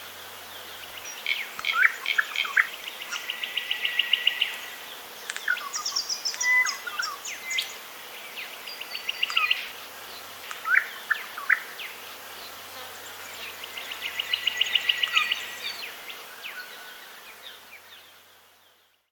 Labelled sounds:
Regent Honeyeater (Anthochaera phrygia)
- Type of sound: call, song
- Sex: male
- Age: adult
- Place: Wollemi National Park - Coorongooba Campground (near Glen Davis), New South Wales, Australia
- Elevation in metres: 260
- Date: 2019-10-22 09:00
- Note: Singing adult male, typical Blue Mountains song. Female mate nearby. Defending breeding territory from another pair just downstream